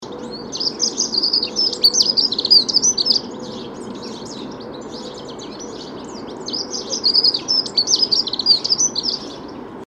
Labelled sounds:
Dunnock (Prunella modularis)
- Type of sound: song
- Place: Thames View Hill, Chafford Hundred, United Kingdom
- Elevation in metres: 30
- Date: 2018-03-13 07:00